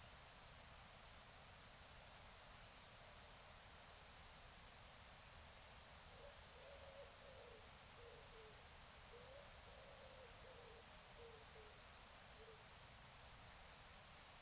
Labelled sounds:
White-rumped Swift (Apus caffer)